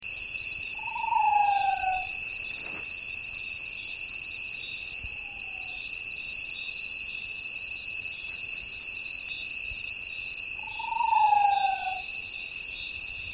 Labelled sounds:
Choco Screech Owl (Megascops centralis)
- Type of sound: call
- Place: Semaphore Hill Road, Panama
- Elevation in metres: 250
- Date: 2009-03-19 20:00
- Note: Considered by many authorities to be a full species, Choco Screech-Owl